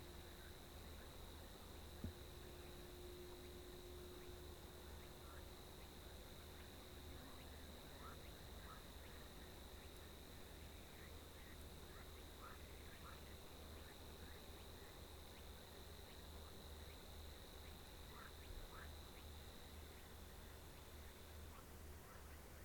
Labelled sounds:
Spotted Crake (Porzana porzana)
- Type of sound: song